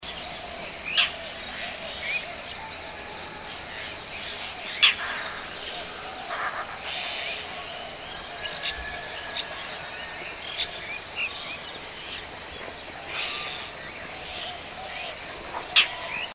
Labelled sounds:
Indian Roller (Coracias benghalensis)
- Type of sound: call
- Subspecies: affinis
- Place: Tea plantation, Golaghat, Assam, India
- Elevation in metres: 80
- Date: 2012-11-24 15:30